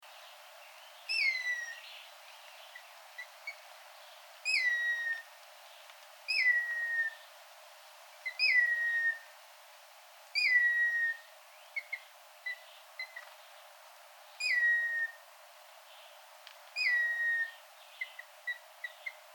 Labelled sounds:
Rufous-tailed Attila (Attila phoenicurus)
- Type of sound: call
- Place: Pró Mata PUCRS, São Francisco de Paula, Brazil
- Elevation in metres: 900
- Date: 2014-11-19 16:00